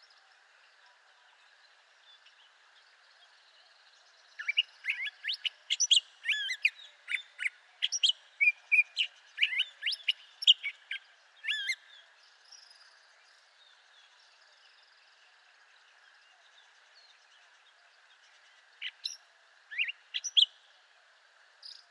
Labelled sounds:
Curve-billed Thrasher (Toxostoma curvirostre)
- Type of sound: song